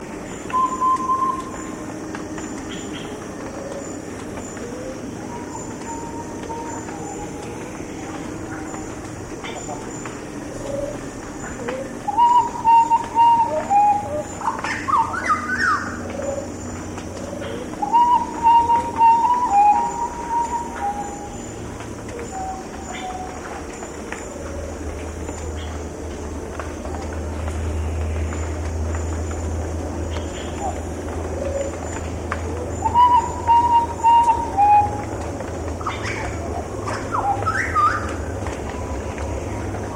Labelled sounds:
Hooded Butcherbird (Cracticus cassicus)
- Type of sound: song
- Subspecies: cassicus
- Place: Kuala Kencana, Freeport, Papua, Indonesia
- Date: 2002-04-13 06:48